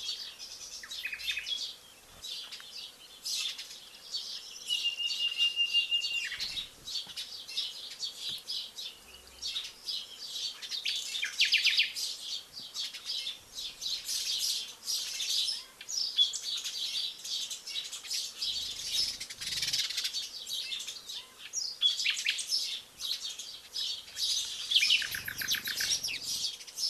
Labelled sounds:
House Sparrow (Passer domesticus)